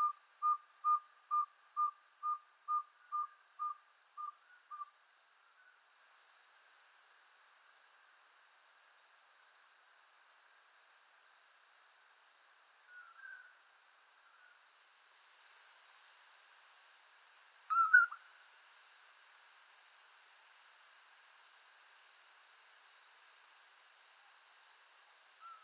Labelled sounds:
Common Poorwill (Phalaenoptilus nuttallii)
- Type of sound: song